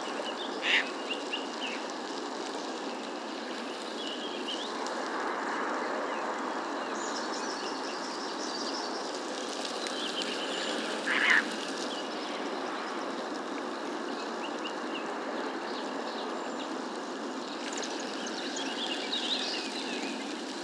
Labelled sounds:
Caspian Tern (Hydroprogne caspia)